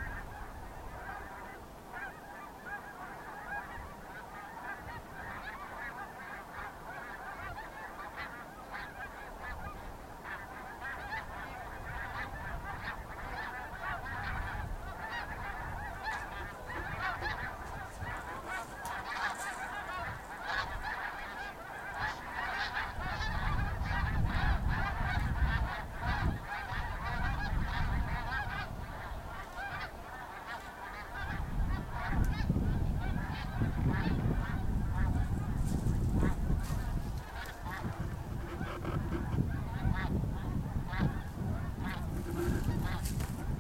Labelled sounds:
Snow Goose (Anser caerulescens)
- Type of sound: flight call